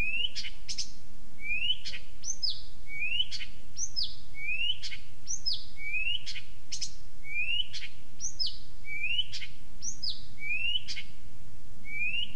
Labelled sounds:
Blyth's Reed Warbler (Acrocephalus dumetorum)
- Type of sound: song